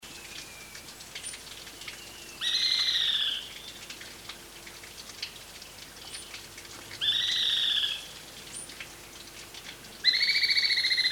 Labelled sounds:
Spillmann's Tapaculo (Scytalopus spillmanni)
- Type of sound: scold
- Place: Pichincha: Tandayapa ridge 3 km SSW Tandayapa, Ecuador
- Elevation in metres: 2250
- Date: 2004-06-27 06:56